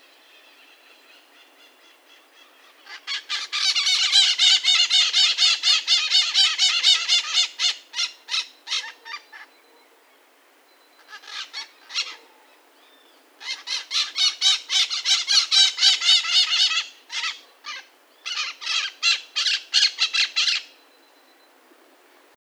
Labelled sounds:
White-eyed Parakeet (Psittacara leucophthalmus)
- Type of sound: song